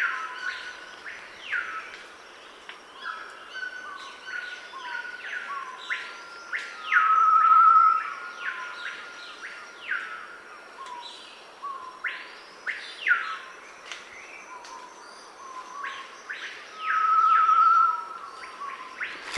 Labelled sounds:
Grey Tinamou (Tinamus tao)